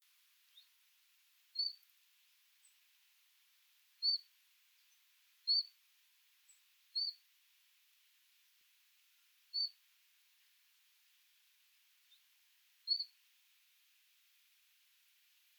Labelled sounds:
Common Chiffchaff (Phylloscopus collybita)
- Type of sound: call
- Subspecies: tristis
- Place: South Kesteven District (near Deeping Saint James), Lincolnshire, England, United Kingdom
- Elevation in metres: 0
- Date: 2021-12-16 11:30